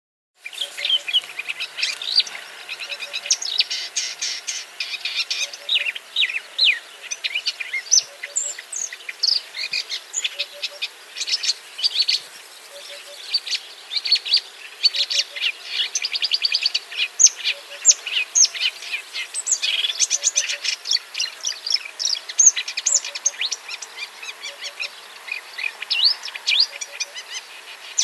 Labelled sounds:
Melodious Warbler (Hippolais polyglotta)
- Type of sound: song
- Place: Podgorica, Glavni grad Podgorica, Montenegro
- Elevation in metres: 40
- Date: 2016-06-06 10:00